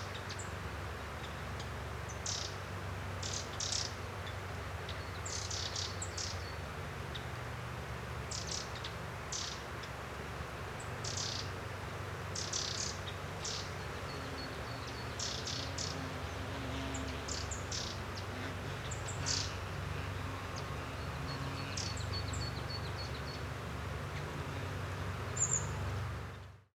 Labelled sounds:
Rufous-fronted Bushtit (Aegithalos iouschistos)
- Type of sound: call